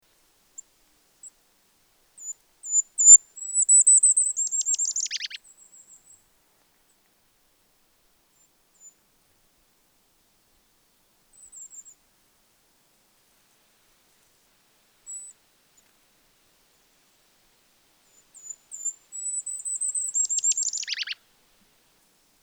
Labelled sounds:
Golden-crowned Kinglet (Regulus satrapa)
- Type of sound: song
- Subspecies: satrapa
- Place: Stony River Road, Lake Co., Minnesota, United States
- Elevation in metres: 575
- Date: 2012-06-05 14:00
- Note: natural vocalization; songs from a bird in a dense stand of black spruce